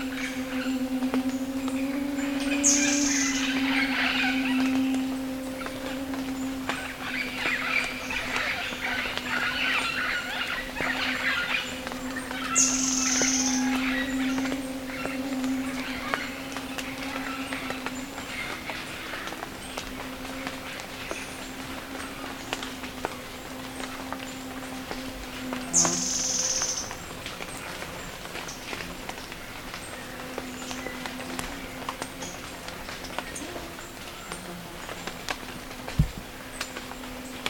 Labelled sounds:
Cinnamon Flycatcher (Pyrrhomyias cinnamomeus)